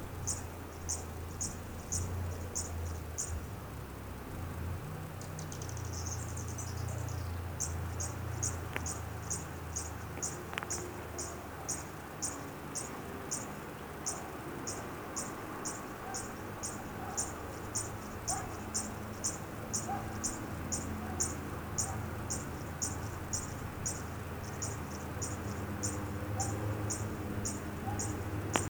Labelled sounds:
Sparkling Violetear (Colibri coruscans)